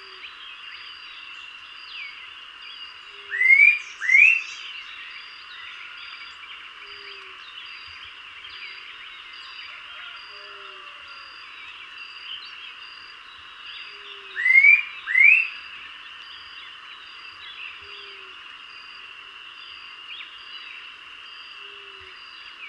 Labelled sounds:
Santa Marta Antpitta (Grallaria bangsi)
- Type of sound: song